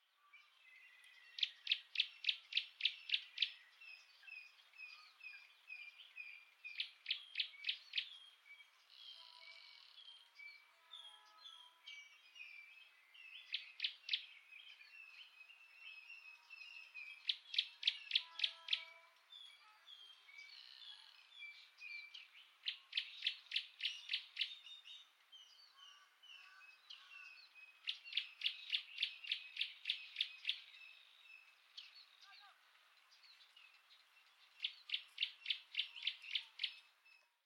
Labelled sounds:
Grey-backed Camaroptera (Camaroptera brevicaudata)
- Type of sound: song
- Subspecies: brevicaudata
- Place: Parc forestier de Hann, Dakar, Senegal
- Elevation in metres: 10
- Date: 2016-05-07 11:00